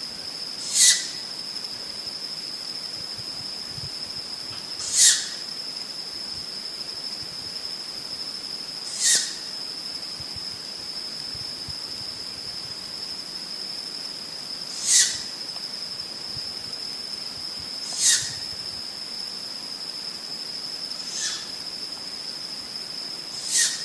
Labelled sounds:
Omani Owl (Strix butleri)
- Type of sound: call